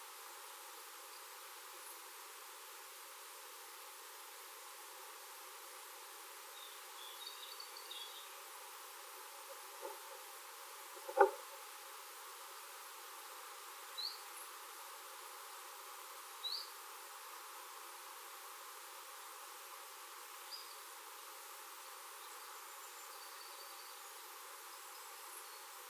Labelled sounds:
Common Chiffchaff (Phylloscopus collybita)
- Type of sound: call